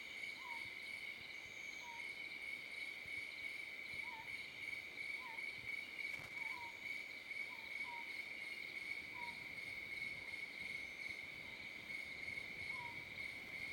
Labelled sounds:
Sao Tome Scops Owl (Otus hartlaubi)